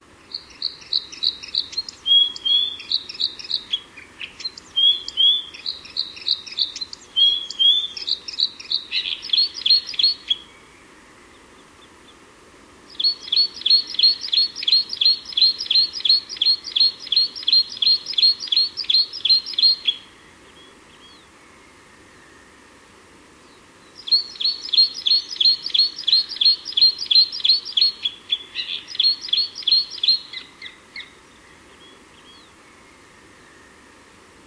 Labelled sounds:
Red Crossbill (Loxia curvirostra)
- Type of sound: song
- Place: Sallaajärvi, Jyväskylä, Central Finland, Finland
- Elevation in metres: 160
- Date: 2008-03-29 10:00